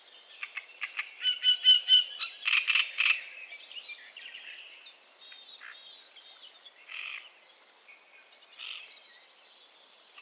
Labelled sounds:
Great Reed Warbler (Acrocephalus arundinaceus)